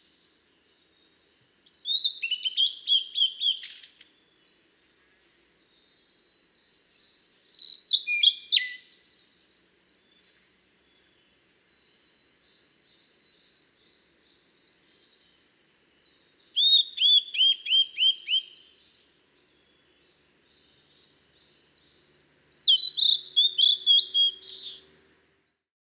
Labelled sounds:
Blue-and-white Flycatcher (Cyanoptila cyanomelana)
- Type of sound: song